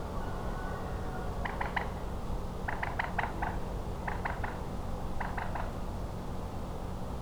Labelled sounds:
Common Moorhen (Gallinula chloropus)
- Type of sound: nocturnal flight call
- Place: Sury-le-Comtal, Loire, Auvergne-Rhône-Alpes, France
- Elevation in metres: 380
- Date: 2023-03-19 06:30